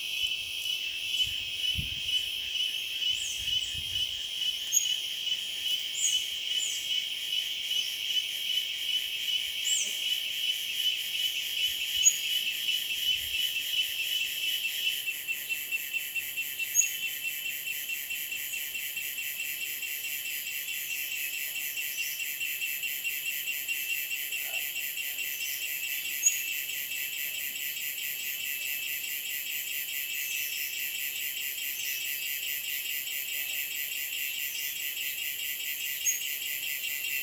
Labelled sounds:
Sao Francisco Black Tyrant (Knipolegus franciscanus)
- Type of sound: song